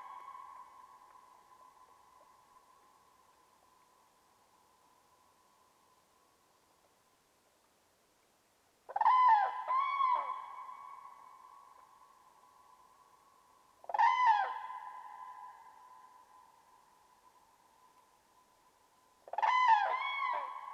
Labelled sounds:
Common Crane (Grus grus)
- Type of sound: call